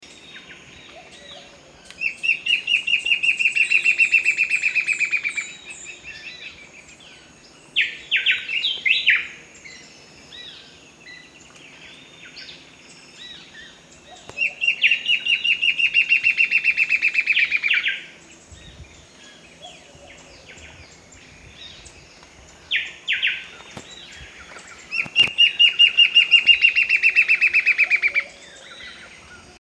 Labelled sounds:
Black-tailed Antbird (Myrmoborus melanurus)
- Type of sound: song
- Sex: male
- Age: adult
- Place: Rio Javarí, AM. Reserva Natural Palmarí, Brazil
- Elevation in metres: 80
- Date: 2020-09-21 08:00